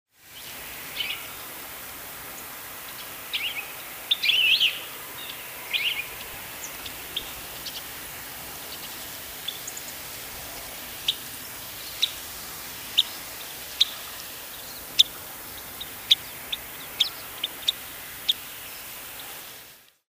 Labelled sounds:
Purple Finch (Haemorhous purpureus)
- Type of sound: call, flight call
- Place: Big Laguna Lake, Cleveland National Forest (near Mount Laguna), San Diego County, California, United States
- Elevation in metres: 1600
- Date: 2018-11-03 09:48